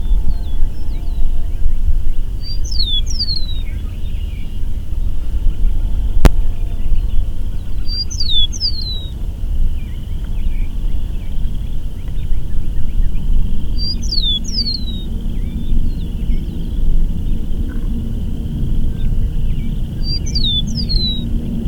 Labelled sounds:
Eastern Meadowlark (Sturnella magna)
- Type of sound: song
- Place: Michigan, Oakwoods Metropark, United States
- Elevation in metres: 200
- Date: 2008-04-03